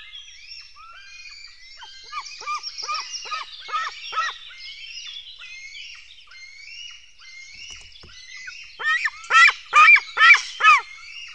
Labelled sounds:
White-tailed Eagle (Haliaeetus albicilla)
- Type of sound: begging call